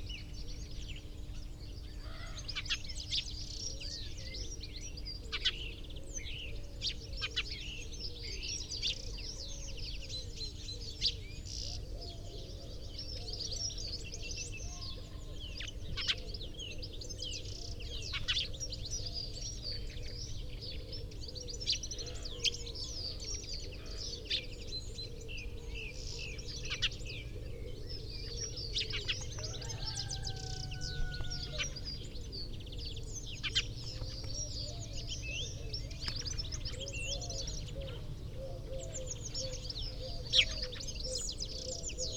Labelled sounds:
Eurasian Tree Sparrow (Passer montanus)
- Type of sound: call